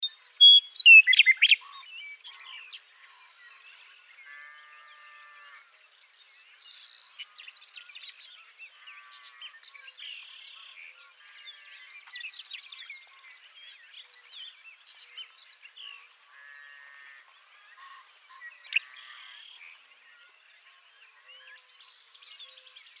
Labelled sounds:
Western Meadowlark (Sturnella neglecta)
- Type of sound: call, song
- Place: Bowdoin National Wildlife Refuge, Phillips Co., Montana, United States
- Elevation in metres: 600
- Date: 2014-06-06 05:08
- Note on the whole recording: several intervals shortened